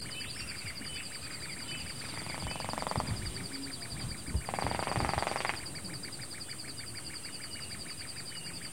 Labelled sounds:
Flappet Lark (Mirafra rufocinnamomea)
- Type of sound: display
- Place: Kisongo, Arusha, Tanzania
- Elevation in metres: 600
- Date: 2011-11-24 06:00